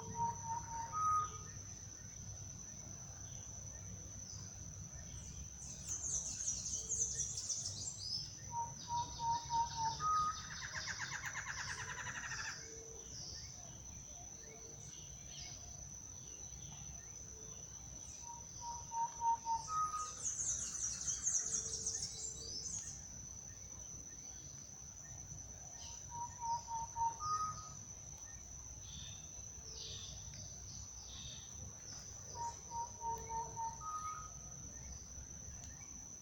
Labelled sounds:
Rufous-and-white Wren (Thryophilus rufalbus)
- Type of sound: song